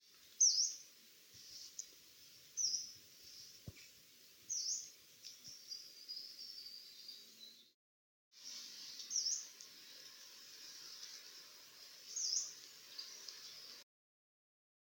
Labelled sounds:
Yellow-browed Warbler (Phylloscopus inornatus)
- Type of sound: call
- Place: Knokke-Heist, West-Vlaanderen, Vlaanderen, Belgium
- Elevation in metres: 10
- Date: 2020-10-18 14:00